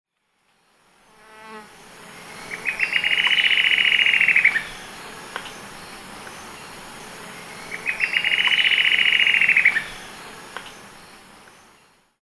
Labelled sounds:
Bahia Antwren (Herpsilochmus pileatus)
- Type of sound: canto
- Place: RPPN Estação Veracel, Porto Seguro-BA, Bahia, Brazil
- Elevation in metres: 80
- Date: 2017-06-30 09:30